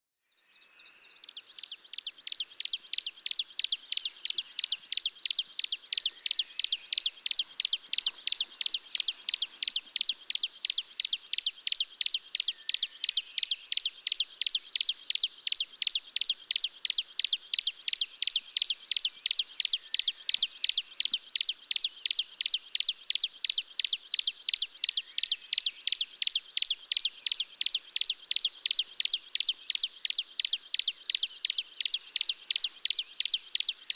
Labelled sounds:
Chinese Leaf Warbler (Phylloscopus yunnanensis)